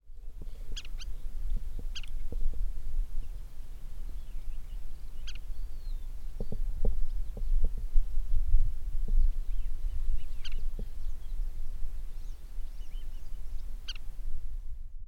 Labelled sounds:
Black-winged Pratincole (Glareola nordmanni)
- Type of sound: flight call
- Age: adult
- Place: Korgalzhyn region, Akmola, Kazakhstan
- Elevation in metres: 320
- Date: 2022-07-08 08:00
- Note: Flight call given by slightly agitated birds; two birds in area with nest somewhere in vicinity off track. Same bird as featured in XC747742